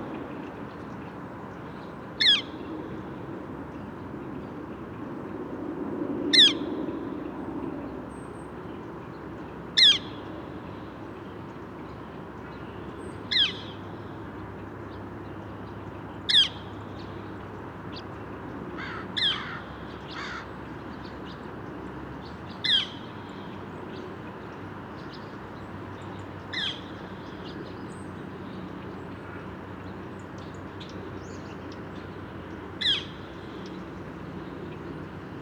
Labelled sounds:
Northern Flicker (Colaptes auratus)
- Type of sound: call